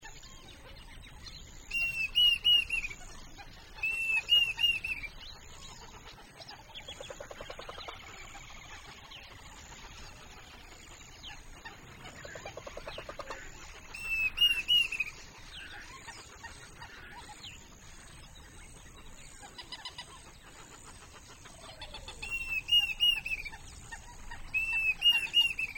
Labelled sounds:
Diederik Cuckoo (Chrysococcyx caprius)
- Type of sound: song
- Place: Mashatu Game Reserve, Botswana
- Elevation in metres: 520
- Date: 2009-02-16 06:15
- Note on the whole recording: Various waterbirds in background